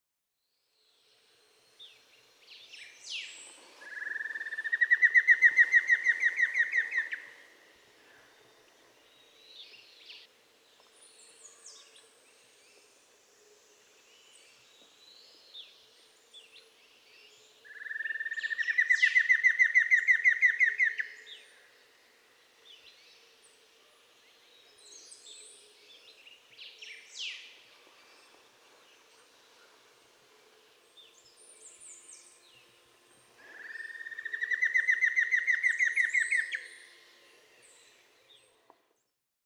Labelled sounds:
Giant Antshrike (Batara cinerea)
- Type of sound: song
- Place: Santa Laura pass, Salta, Argentina
- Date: 2013-10-16 07:00